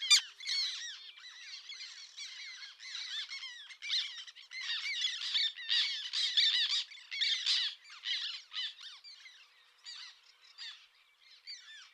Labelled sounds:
Black Tern (Chlidonias niger)